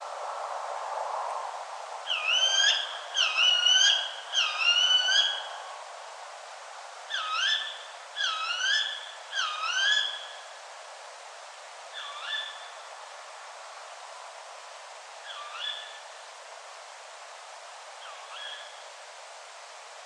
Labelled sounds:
Tawny Owl (Strix aluco)
- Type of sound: call
- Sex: female
- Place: Augsburg-Südliche Schiessplatzheide -- Bnk, Germany
- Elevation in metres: 495
- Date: 2012-09-14
- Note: in mixed forest -- sound was trapped ...habi: 'winterwe-bank' female call